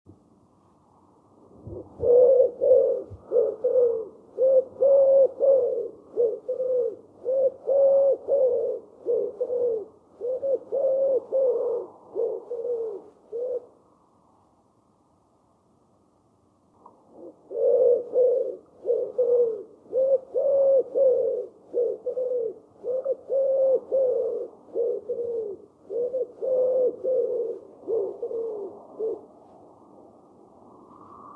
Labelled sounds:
Common Wood Pigeon (Columba palumbus)
- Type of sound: song
- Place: Kaarina, Finland
- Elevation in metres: 10
- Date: 2007-06-29